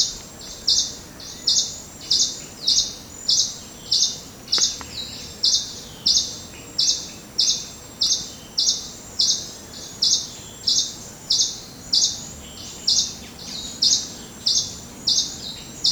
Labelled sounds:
Long-billed Hermit (Phaethornis longirostris)
- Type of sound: song